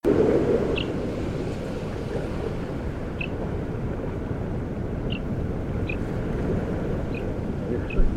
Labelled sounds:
Pectoral Sandpiper (Calidris melanotos)
- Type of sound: call
- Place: Ferrol, A Coruña, Galicia, Spain
- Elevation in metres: 0
- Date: 2021-09-10 18:00